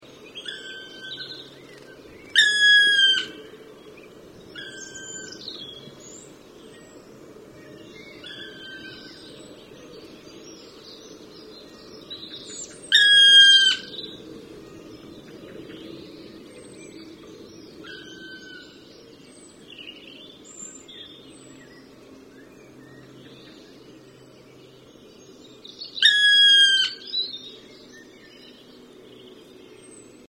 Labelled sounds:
Black Woodpecker (Dryocopus martius)
- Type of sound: call
- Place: La Masella, Catalunya, Spain
- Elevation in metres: 1700
- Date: 2022-06-04 18:00